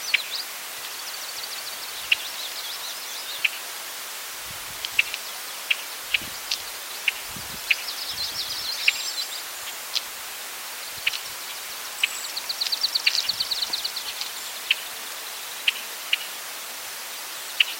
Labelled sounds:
Red-winged Blackbird (Agelaius phoeniceus)
- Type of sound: call
- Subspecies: phoeniceus
- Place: Fair Haven State Park, New York, United States
- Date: 2014-06-21 19:10
- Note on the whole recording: Calls from a nearby bird that flies off at end